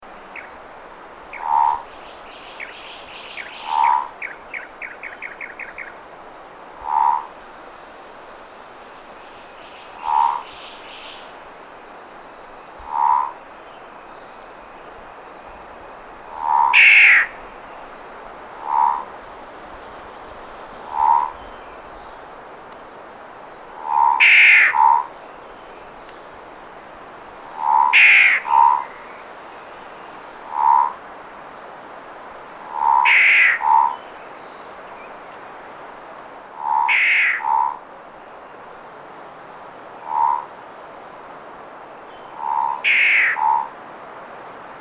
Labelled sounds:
Tropical Boubou (Laniarius major)
- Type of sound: duet, song
- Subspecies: mossambicus
- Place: Malawi - Luwawa Forest Lodge area, Mzimba, Northern Region, Malawi
- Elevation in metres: 1600
- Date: 2015-11-29 06:37
- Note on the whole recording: Duet in last half